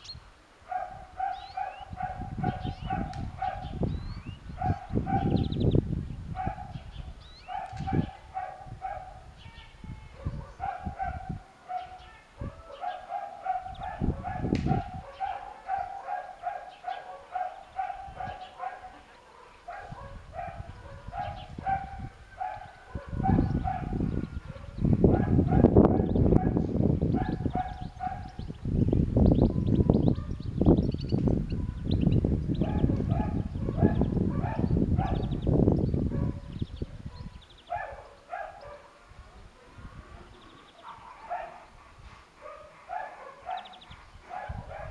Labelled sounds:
European Greenfinch (Chloris chloris)
- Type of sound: call